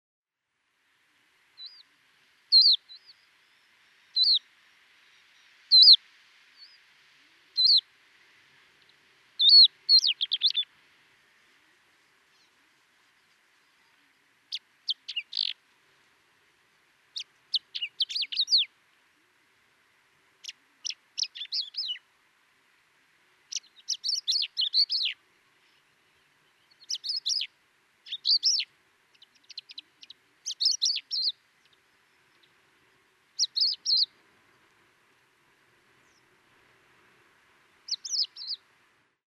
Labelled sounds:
Blanford's Lark (Calandrella blanfordi)
- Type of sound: song
- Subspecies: erlangeri
- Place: Gefersa reservoir, Addis Ababa, Ethiopia
- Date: 2015-11-29 16:30